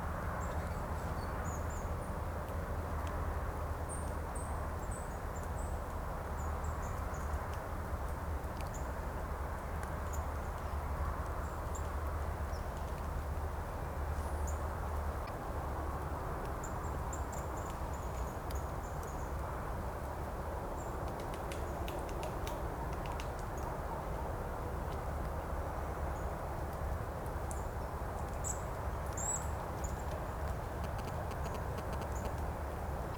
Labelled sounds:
Eurasian Nuthatch (Sitta europaea)
- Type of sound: call